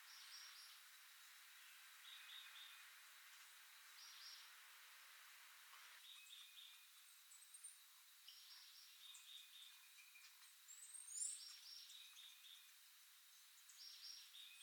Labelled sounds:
Orange-breasted Fruiteater (Pipreola jucunda)
- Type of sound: call